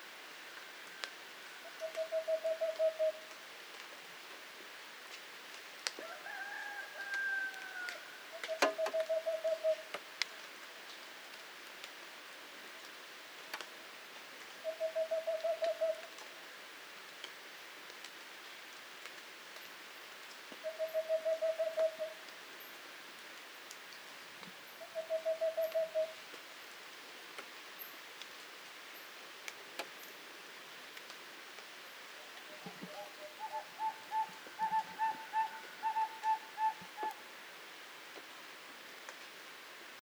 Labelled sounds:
Whiskered Screech Owl (Megascops trichopsis)